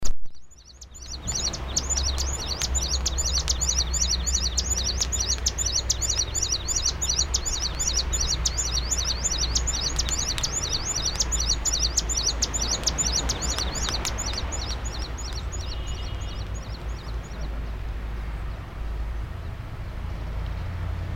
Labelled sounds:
Sao Tome Prinia (Prinia molleri)
- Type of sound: song
- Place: Lagoa Azul, Agua Grande, Sao Tome
- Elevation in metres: 10
- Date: 2013-05-02 09:00
- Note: Several competing individuals. Wing-snapping and singing in low shrubs in xeric savanna